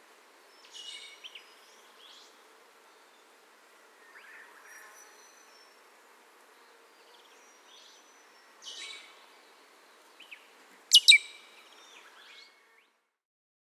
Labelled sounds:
Crescent Honeyeater (Phylidonyris pyrrhopterus)
- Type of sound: song